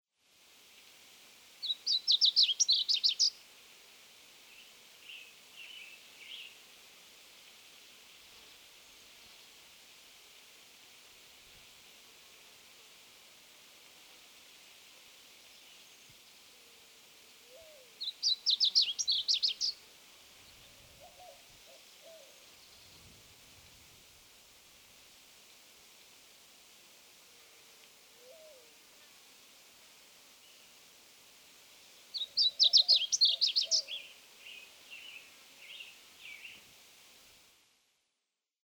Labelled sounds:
Varied Bunting (Passerina versicolor)
- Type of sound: song
- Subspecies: dickeyae
- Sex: male
- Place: Kitt Peak, Pima County, Arizona, United States
- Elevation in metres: 1300
- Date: 2010-05-30 10:05
- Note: Natural song from male